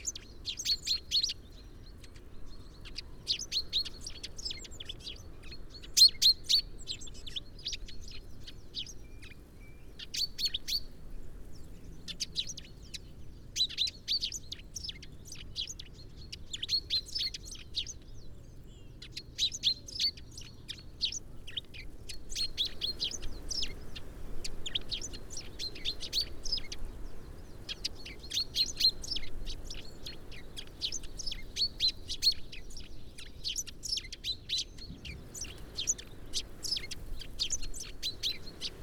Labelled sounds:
Eurasian Tree Sparrow (Passer montanus)
- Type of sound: call